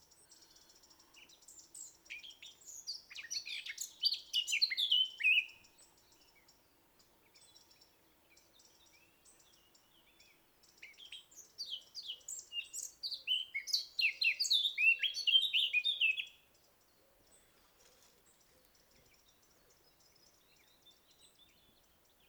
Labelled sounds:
Eurasian Blackcap (Sylvia atricapilla)
- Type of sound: song